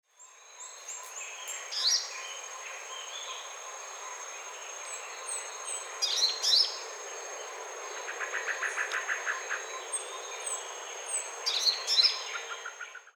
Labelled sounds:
African Shrike-flycatcher (Megabyas flammulatus)
- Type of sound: call
- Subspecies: aequatorialis
- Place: Main Road, Kakamega Forest, Kenya
- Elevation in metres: 1600
- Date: 2018-11-12 08:20